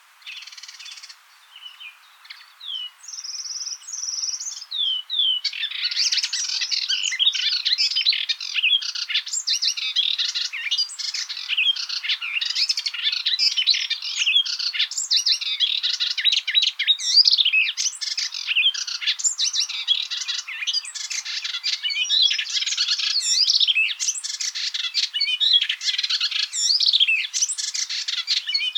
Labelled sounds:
Melodious Warbler (Hippolais polyglotta)
- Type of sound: song
- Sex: male
- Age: adult
- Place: Lauwersoog, Het Hogeland, Groningen, Netherlands
- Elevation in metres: 0
- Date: 2020-06-20 09:09
- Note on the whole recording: High-pass filtered and background noise reduced